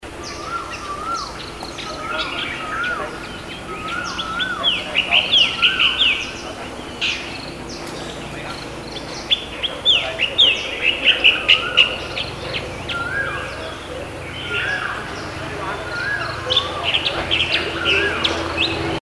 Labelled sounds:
Black Drongo (Dicrurus macrocercus)
- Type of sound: call, song
- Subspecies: thai
- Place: Kaeng Krachan National Park Head Quarters, Phetchaburi, Thailand
- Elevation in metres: 120
- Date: 2012-01-26
- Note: Several birds around parking lot